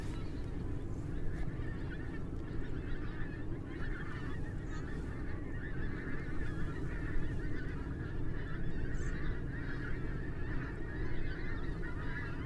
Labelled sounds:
Pink-footed Goose (Anser brachyrhynchus)
- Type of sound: call, flight call
- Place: Budle Farm Campsite, Northumberland, England, United Kingdom
- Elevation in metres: 0
- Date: 2023-11-05 08:37